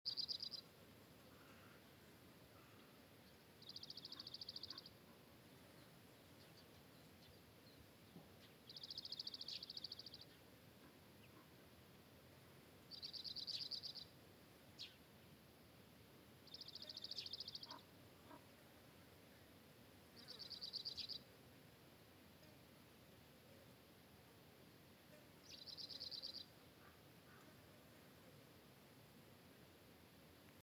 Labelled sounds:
Cirl Bunting (Emberiza cirlus)
- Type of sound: song
- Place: San Giovanni in Fiore, Province of Cosenza, Calabria, Italy
- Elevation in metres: 600
- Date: 2023-03-25 12:26